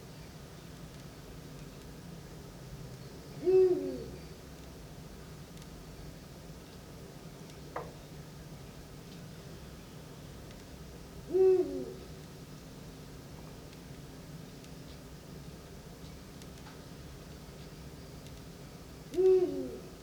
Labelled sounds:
Eurasian Eagle-Owl (Bubo bubo)
- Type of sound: song